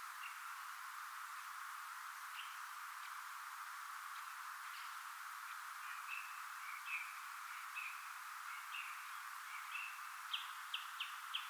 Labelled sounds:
Song Thrush (Turdus philomelos)
- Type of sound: song